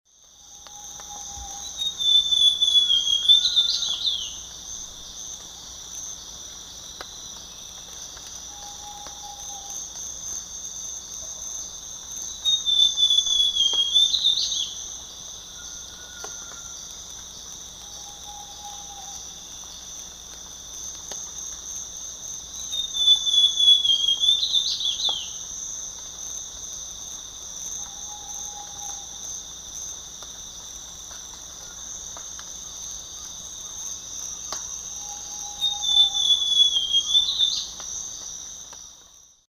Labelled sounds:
Amazonian Grosbeak (Cyanoloxia rothschildii)
- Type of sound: song
- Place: Sucumbíos: 'La Selva Jungle Lodge', n bank Río Napo, Ecuador
- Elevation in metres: 220